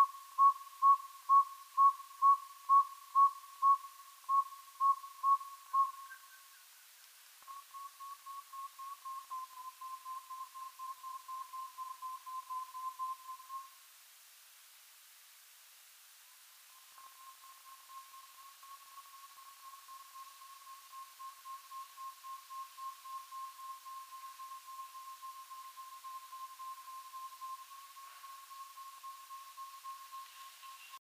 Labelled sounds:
Northern Saw-whet Owl (Aegolius acadicus)